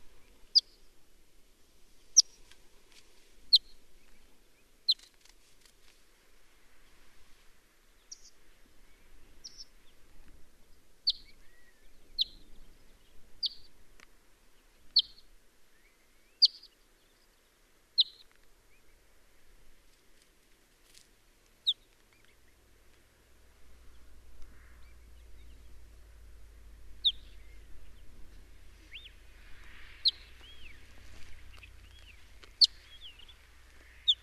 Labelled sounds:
Grey-necked Bunting (Emberiza buchanani)
- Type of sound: call
- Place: Sharyn canyon, Kazakhstan
- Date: 2023-05-19 12:30